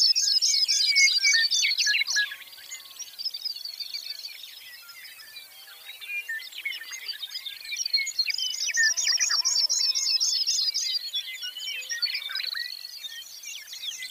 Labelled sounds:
Sprague's Pipit (Anthus spragueii)
- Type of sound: flight song